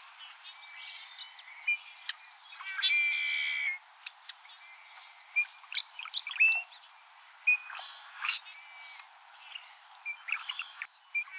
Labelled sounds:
Song Sparrow (Melospiza melodia)
- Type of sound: song